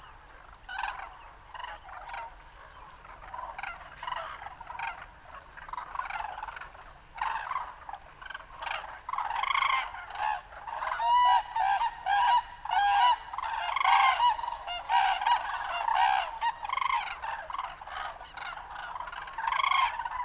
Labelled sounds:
Common Crane (Grus grus)
- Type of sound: call
- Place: Campuzan, Hautes-Pyrénées, Occitanie, France
- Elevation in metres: 260
- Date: 2020-01-02 10:05